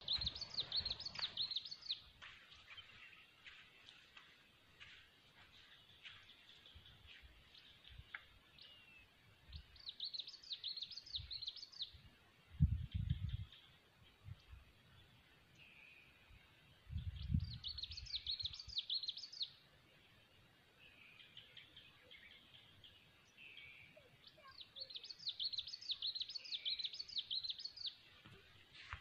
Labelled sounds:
Red-faced Crombec (Sylvietta whytii)
- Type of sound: song
- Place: Mandegee farm, oloitoktok, Kenya
- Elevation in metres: 1500
- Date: 2020-08-28 9:14
- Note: singing while searching for insects